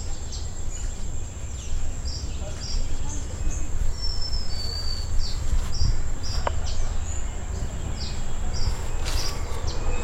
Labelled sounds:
Scaly-breasted Hummingbird (Phaeochroa cuvierii)
- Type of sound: song